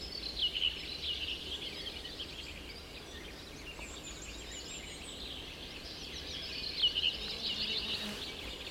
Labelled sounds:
Song Thrush (Turdus philomelos)
- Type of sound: call, song
- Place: Leksand Municipality, Dalarnas län, Sweden
- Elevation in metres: 160
- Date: 2019-06-16 05:30
- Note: Can be heard at the very first and last in this recording. Dont know if its call or song